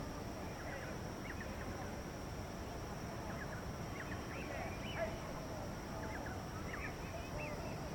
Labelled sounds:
Painted Spurfowl (Galloperdix lunulata)
- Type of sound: call
- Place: Tirupati, Chittoor, Andhra Pradesh, India
- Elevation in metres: 140
- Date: 2020-04-01 07:10
- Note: Calling from the trench at Bhupal housing colony/Sechachalam reserve forest